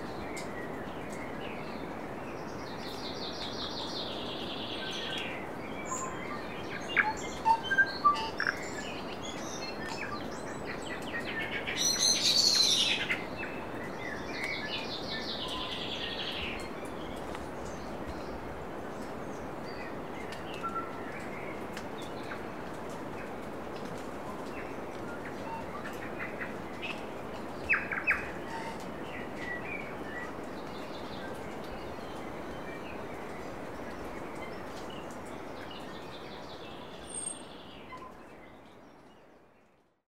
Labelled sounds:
Tui (Prosthemadera novaeseelandiae)